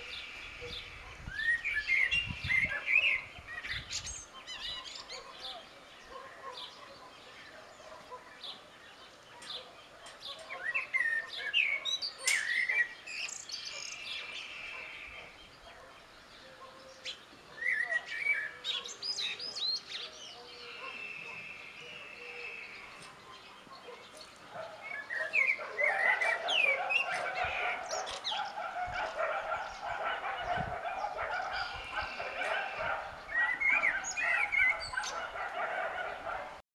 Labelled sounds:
Common Blackbird (Turdus merula)
- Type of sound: song